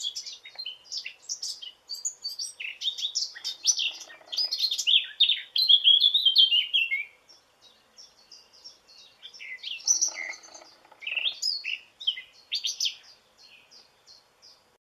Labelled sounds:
Eurasian Blackcap (Sylvia atricapilla)
- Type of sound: song